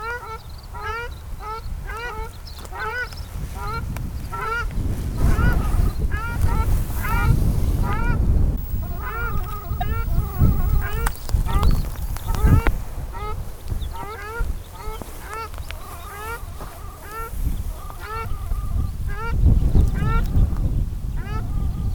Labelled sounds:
Ruddy Shelduck (Tadorna ferruginea)
- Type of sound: flight call